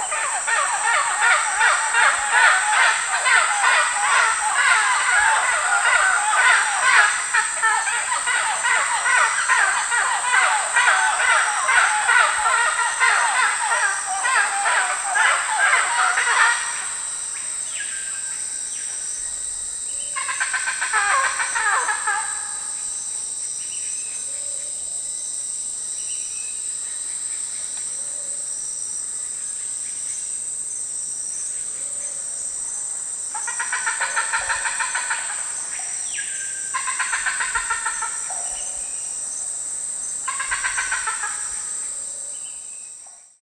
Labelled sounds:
Red-throated Caracara (Ibycter americanus)
- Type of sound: call